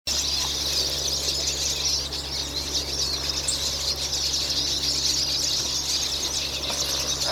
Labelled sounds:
Andean Siskin (Spinus spinescens)
- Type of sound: song
- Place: La Concepcion, Cajicá, Cundinamarca, Colombia
- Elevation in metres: 2600
- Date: 2019-12-14 08:00